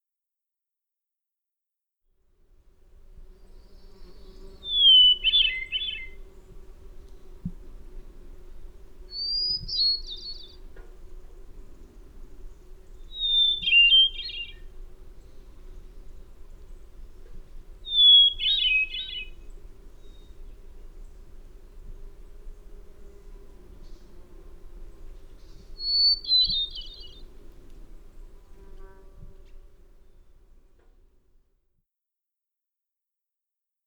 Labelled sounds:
Hermit Thrush (Catharus guttatus)
- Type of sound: song
- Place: Fraser-Fort George G (near Mackenzie), Fraser-Fort George, British Columbia, Canada
- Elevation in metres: 1400
- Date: 2017-07-14 11:30
- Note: Hermit thrush calling from spruce trees near the tree line near the top of Morfee Mountain (Mackenzie, BC). Lower down on the mountain there are numerous Swainson's and Varied Thrush - once one goes above ~1100m it is mostly Hermit Thrush (rarely Gray-cheeked Thrush)